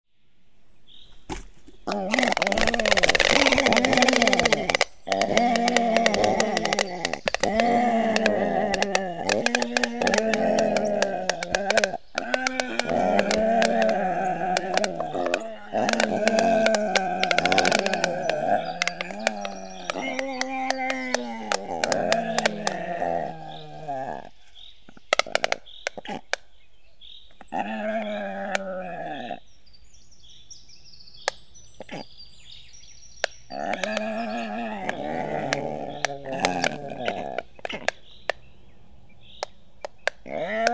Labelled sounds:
Black Stork (Ciconia nigra)
- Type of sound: alarm call, call
- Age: nestling
- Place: Ähijärve, Antsla Parish, Võru maakond, Estonia
- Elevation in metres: 80
- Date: 2018-06-17 06:08